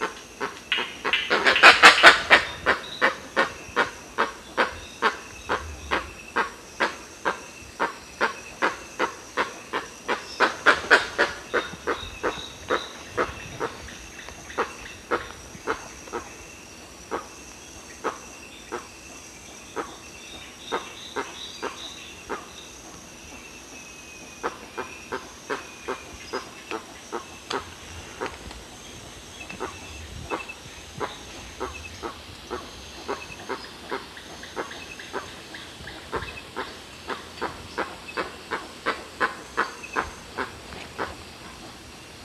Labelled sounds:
Rusty-margined Guan (Penelope superciliaris)